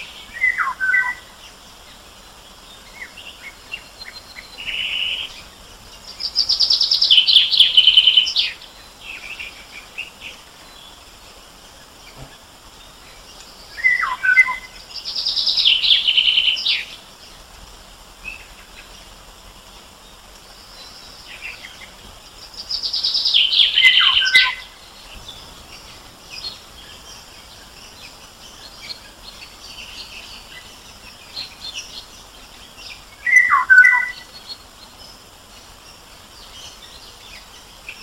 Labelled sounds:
Eurasian Golden Oriole (Oriolus oriolus)
- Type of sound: song